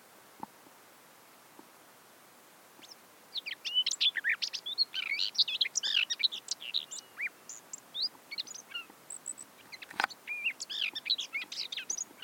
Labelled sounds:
Common Whitethroat (Curruca communis)
- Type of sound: song